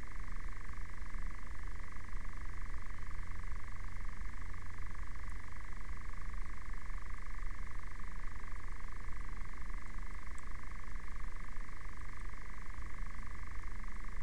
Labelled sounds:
European Nightjar (Caprimulgus europaeus)
- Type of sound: song